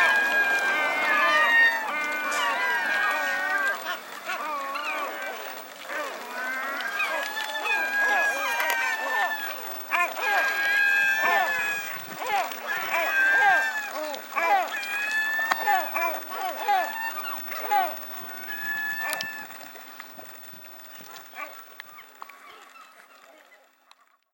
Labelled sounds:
Great Black-backed Gull (Larus marinus)
- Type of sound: call